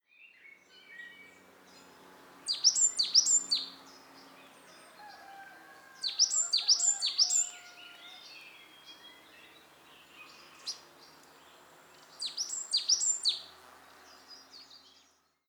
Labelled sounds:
Coal Tit (Periparus ater)
- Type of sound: song
- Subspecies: ledouci
- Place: Ain Draham, Jendouba, Tunisia
- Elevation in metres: 650
- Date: 2015-05-12 07:30